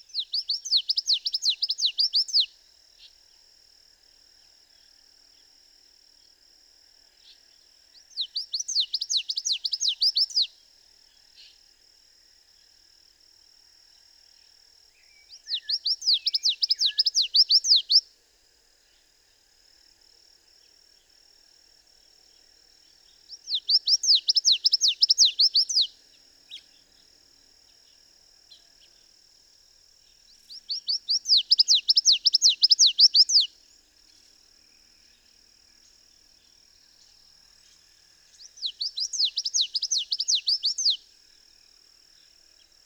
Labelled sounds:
Hooded Yellowthroat (Geothlypis nelsoni)
- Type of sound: song